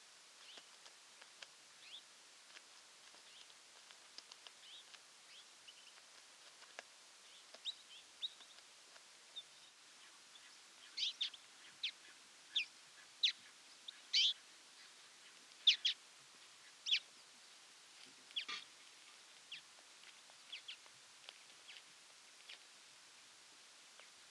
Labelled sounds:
Twite (Linaria flavirostris)